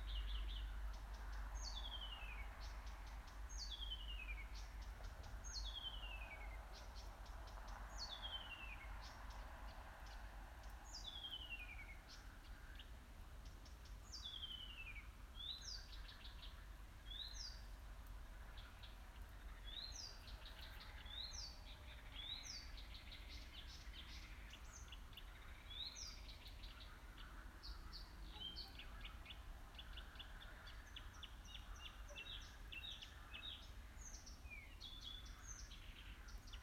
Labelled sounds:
Blyth's Reed Warbler (Acrocephalus dumetorum)
- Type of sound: song